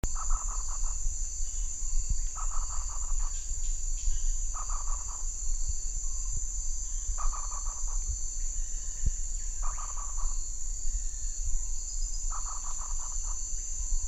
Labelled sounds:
Black-tailed Trogon (Trogon melanurus)
- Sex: male
- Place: Manaus, Amazonas, Brazil
- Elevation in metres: 130
- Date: 2011-01-30 11:30